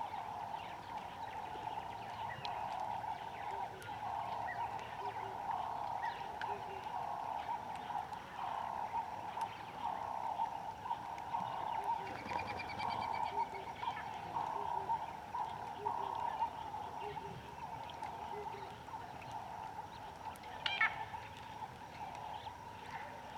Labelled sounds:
Ring-necked Dove (Streptopelia capicola)
- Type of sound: song